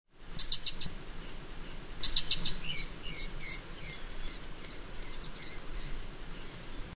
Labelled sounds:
Chabert Vanga (Leptopterus chabert)
- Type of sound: call
- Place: Ankarafantsika NP, Mahajanga, Madagascar
- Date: 2012-10-10 08:00